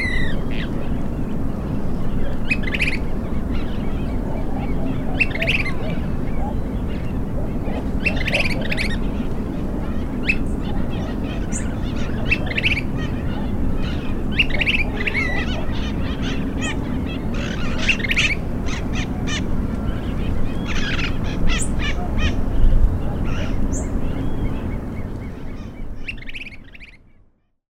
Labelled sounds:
Brown-crested Flycatcher (Myiarchus tyrannulus)